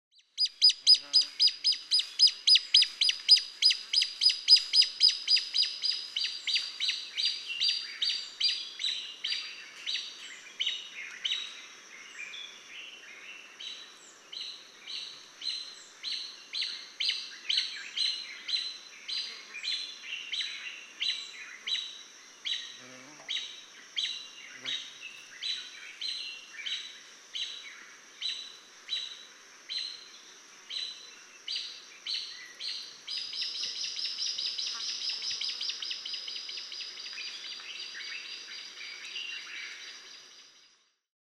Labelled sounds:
Crowned Hornbill (Lophoceros alboterminatus)
- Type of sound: call
- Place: Mbulo forest, North-western province, Zambia
- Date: 2019-09-26 18:00